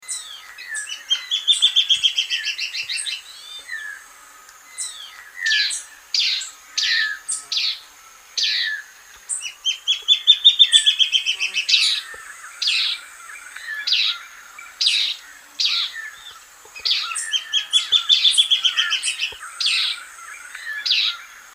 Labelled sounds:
Black-chinned Antbird (Hypocnemoides melanopogon)
- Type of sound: call, song
- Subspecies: melanopogon
- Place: Junglaven Lodge, Amazonas, Venezuela
- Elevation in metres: 120
- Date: 2009-03-10